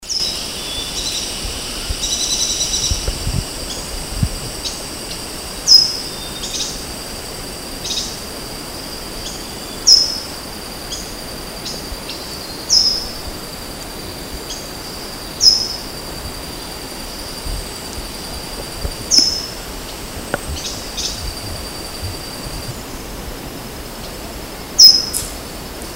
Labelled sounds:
Chestnut-crested Yuhina (Staphida everetti)
- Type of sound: call, song
- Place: Rafflesia Information Centre, Crocker Range, Sabah, Borneo, Malaysia
- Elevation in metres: 1400
- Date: 2009-08-13
- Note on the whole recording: Several birds in a group gleaning in flowers along the road down from the Raffelasia Center